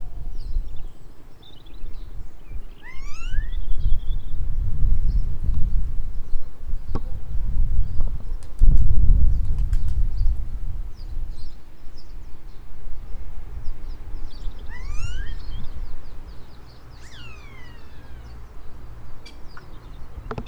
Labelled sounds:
Common Starling (Sturnus vulgaris)
- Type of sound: call
- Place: Quinta da Vinagreira, Angra do Heroísmo, Açores, Portugal
- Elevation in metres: 130
- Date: 2022-03-08 15:44